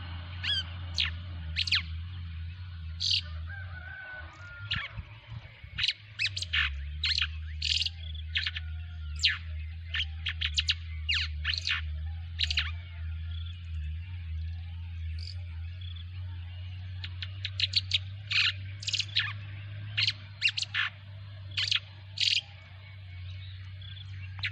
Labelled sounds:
White-browed Sparrow-Weaver (Plocepasser mahali)
- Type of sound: song